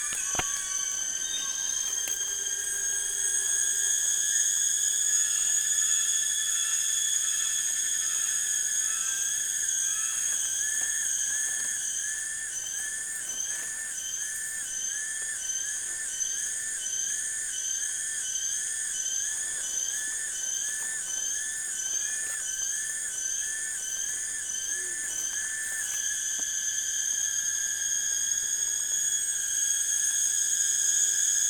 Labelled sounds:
Blue-crowned Racket-tail (Prioniturus discurus)
- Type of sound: call
- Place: Sibaliw Research Station Panay, Philippines
- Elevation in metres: 800
- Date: 2017-03-13 17:00